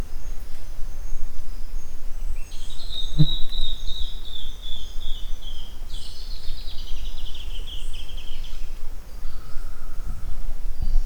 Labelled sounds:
Coiba Spinetail (Cranioleuca dissita)
- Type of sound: song
- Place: Coiba Island, Coiba National Park, Veraguas, Panama
- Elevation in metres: 10
- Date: 2018-08-25 16:43
- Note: I recorded XC432204 (with playback) at 16:02, then XC432206 about 50--75 m down the trail at 10:43, then XC432211 about 50--75 m down the trail at 16:52, and then XC432209 about 50--75 m down the trail at 17:00. I believe they all were different birds